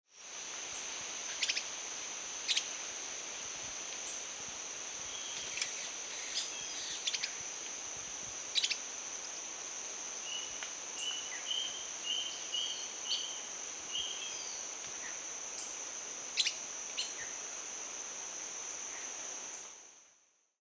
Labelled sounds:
Tawny-breasted Myiobius (Myiobius villosus)
- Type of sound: call
- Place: Mindo, Pichincha, Ecuador
- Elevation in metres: 1485
- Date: 2008-10-11 10:50